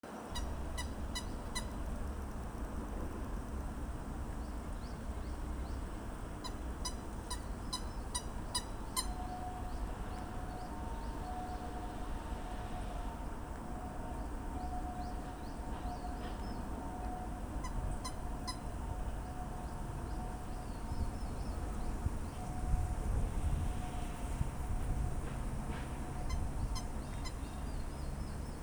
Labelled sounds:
Common Moorhen (Gallinula chloropus)
- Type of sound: call
- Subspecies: chloropus
- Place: Shanghai, Shang Hai Shi, China
- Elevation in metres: 0
- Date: 2022-03-23 11:35